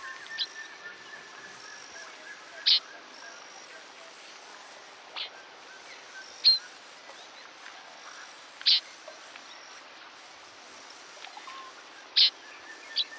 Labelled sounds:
Red-breasted Blackbird (Leistes militaris)